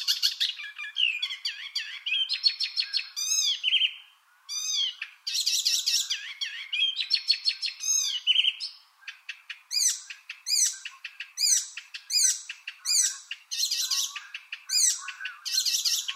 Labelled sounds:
Icterine Warbler (Hippolais icterina)
- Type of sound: song